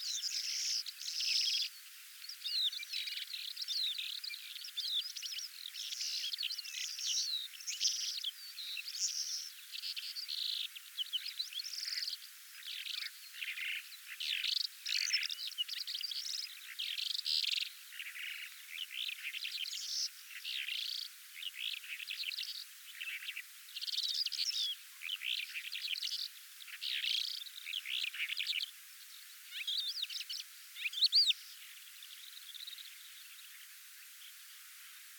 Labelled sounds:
Calandra Lark (Melanocorypha calandra)